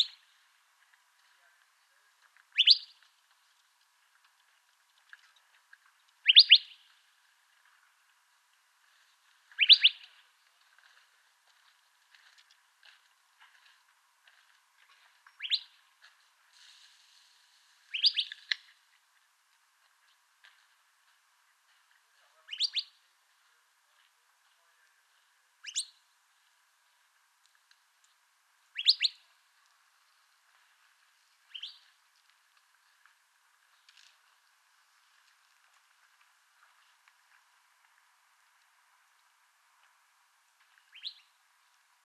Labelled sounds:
Curve-billed Thrasher (Toxostoma curvirostre)
- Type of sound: call